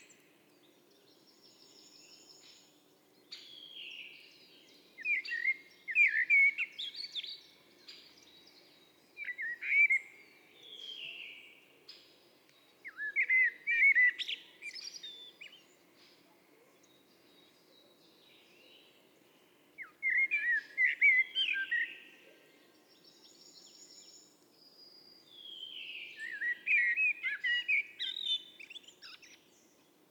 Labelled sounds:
Common Blackbird (Turdus merula)
- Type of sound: song